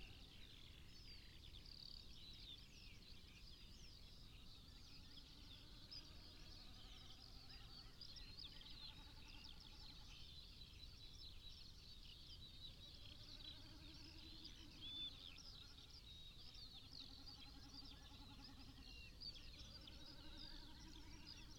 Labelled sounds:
Common Snipe (Gallinago gallinago)